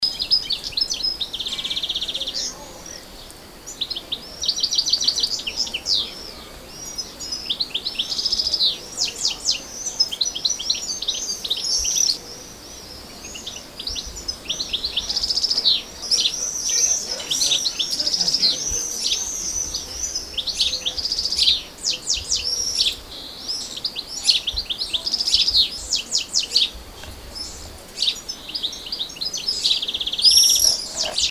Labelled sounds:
European Goldfinch (Carduelis carduelis)
- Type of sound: song
- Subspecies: carduelis
- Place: Chateau de Camon, Camon, France
- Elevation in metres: 400
- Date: 2011-05-10
- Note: Singing from trees in the garden